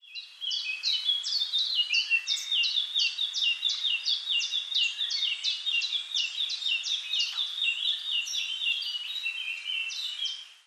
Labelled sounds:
Eurasian Blackcap (Sylvia atricapilla)
- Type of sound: song
- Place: Mülldeponie Raderach FN, Germany
- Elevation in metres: 440
- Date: 2013-07-21 13:00